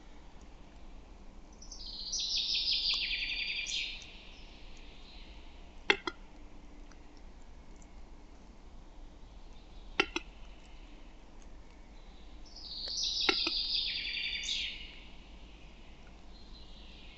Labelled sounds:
Western Capercaillie (Tetrao urogallus)